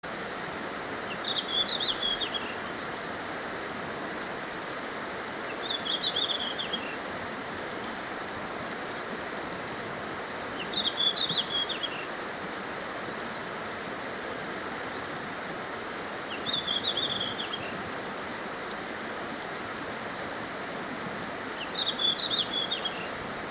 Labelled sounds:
Red-flanked Bluetail (Tarsiger cyanurus)
- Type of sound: song
- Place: Momskiy Natsional'nyy Ulus, Sakha Republic, Russian Federation
- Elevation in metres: 460
- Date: 2021-06-11 03:00